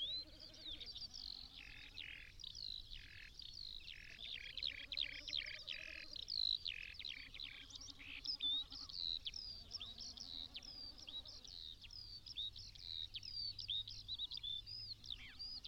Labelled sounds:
Common Snipe (Gallinago gallinago)